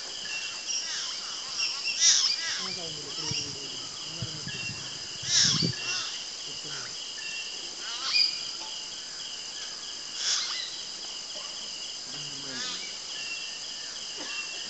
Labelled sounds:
Southern Hill Myna (Gracula indica)
- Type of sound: call